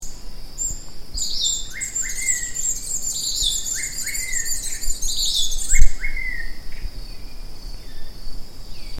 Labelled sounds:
White-breasted Wood Wren (Henicorhina leucosticta)
- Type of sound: song
- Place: Sabanalarga, Antioquia, Colombia
- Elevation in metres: 1000
- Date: 2017-06-14 07:30